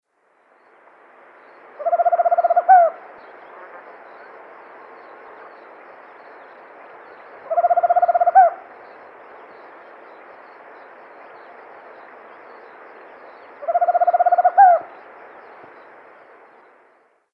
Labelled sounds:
Tropical Screech Owl (Megascops choliba)
- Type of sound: song
- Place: San Jose de Las Salinas, Cordoba, Argentina